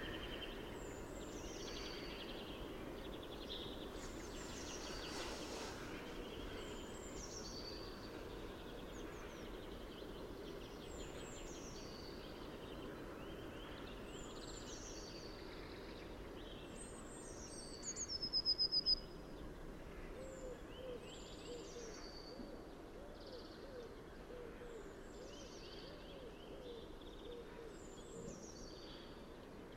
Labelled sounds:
European Green Woodpecker (Picus viridis)
- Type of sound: song